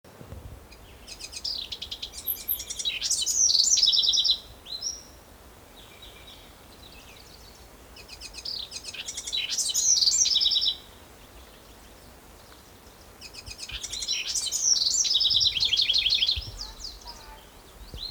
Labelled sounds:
House Wren (Troglodytes aedon)
- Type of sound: song
- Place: Marshall Gulch, Mount Lemmon, Pima County, Arizona, United States
- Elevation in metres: 2300
- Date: 2018-06-22 07:30